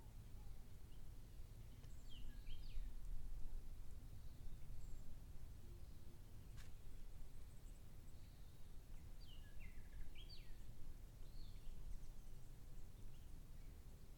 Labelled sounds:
Lesser Roadrunner (Geococcyx velox)
- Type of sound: song